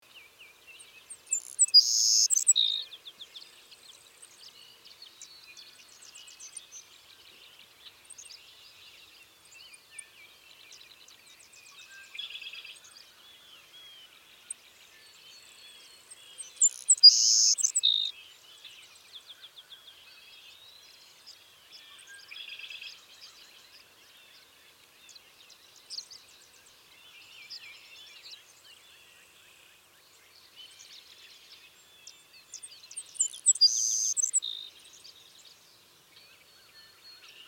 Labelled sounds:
Savannah Sparrow (Passerculus sandwichensis)
- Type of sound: song
- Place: Murphy-Hanrehan Park Reserve, Dakota, Minnesota, United States
- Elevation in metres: 300
- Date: 2013-06-08 08:10